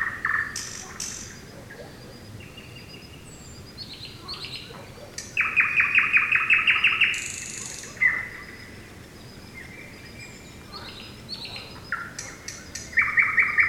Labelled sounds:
Thrush Nightingale (Luscinia luscinia)
- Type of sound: song